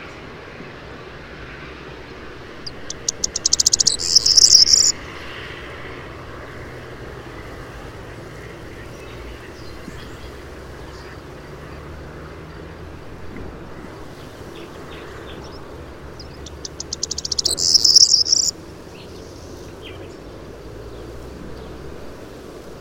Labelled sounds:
Corn Bunting (Emberiza calandra)
- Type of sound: song